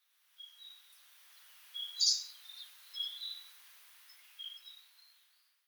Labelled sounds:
Alström's Warbler (Phylloscopus soror)
- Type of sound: call
- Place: Green Climbers Home, Thakhek, Khammouane, Laos
- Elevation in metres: 250
- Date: 2022-02-26 06:45